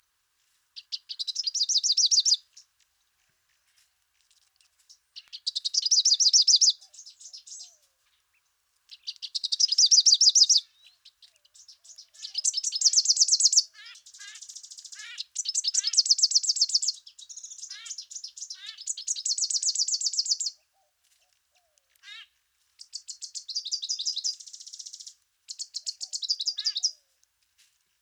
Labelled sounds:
Rufous-capped Warbler (Basileuterus rufifrons)
- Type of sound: song
- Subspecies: dugesi
- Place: Guadalupe Hidalgo, San Lorenzo Cacaotepec, Oaxaca, Mexico
- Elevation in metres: 1600
- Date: 2022-01-04 09:00
- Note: wildtronics mono amplified Tascam Dr 05